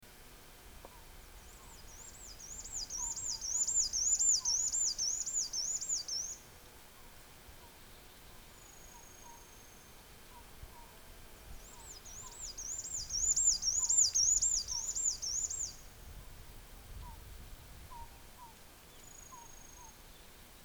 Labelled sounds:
Indochinese Bush Lark (Mirafra erythrocephala)
- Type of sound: song
- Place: Prey Srorng Community Forest, Oddar Meanchey Province, Cambodia
- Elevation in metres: 60
- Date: 2010-11-18 07:10